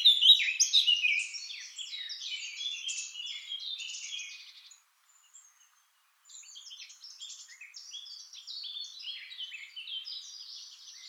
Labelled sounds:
Eurasian Blackcap (Sylvia atricapilla)
- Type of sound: song